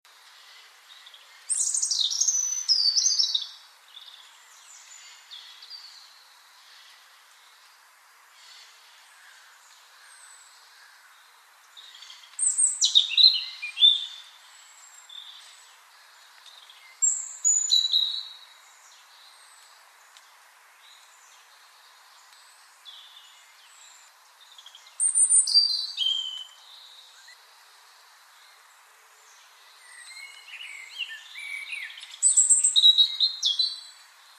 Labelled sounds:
European Robin (Erithacus rubecula)
- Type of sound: song
- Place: Königstuhl Heidelberg, Germany
- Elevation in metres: 350
- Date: 2018-05-10 20:00